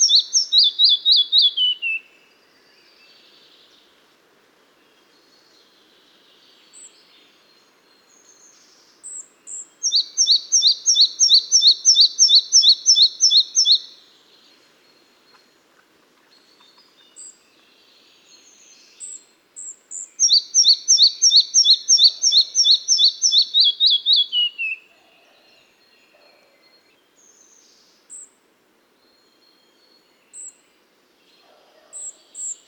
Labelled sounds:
Red-breasted Flycatcher (Ficedula parva)